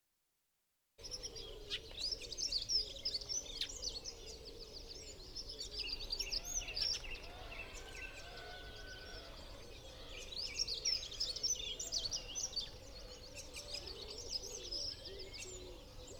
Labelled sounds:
Dunnock (Prunella modularis)
- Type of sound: call
- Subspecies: modularis
- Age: adult
- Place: Ryedale District, (near Helperthorpe), North Yorkshire, England, United Kingdom
- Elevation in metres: 80
- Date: 2021-02-21 07:20
- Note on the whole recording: Dunnock song ... dpa 4060s clipped to twigs to Zoom H5 ... taken from extended recording ... background noise